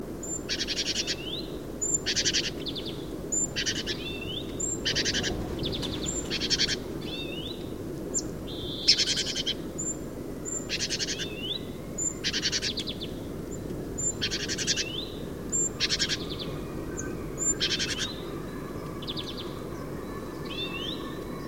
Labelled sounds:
Great Tit (Parus major)
- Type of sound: call
- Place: Straumsbukta SNI, Norway
- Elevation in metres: 25
- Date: 2012-03-06 06:15